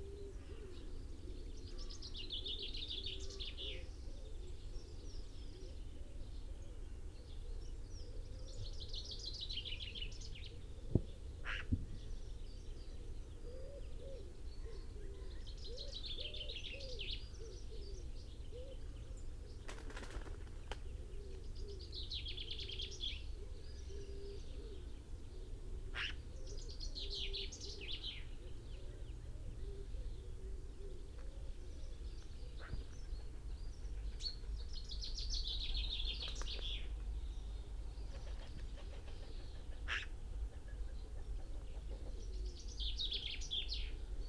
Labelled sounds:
Eurasian Magpie (Pica pica)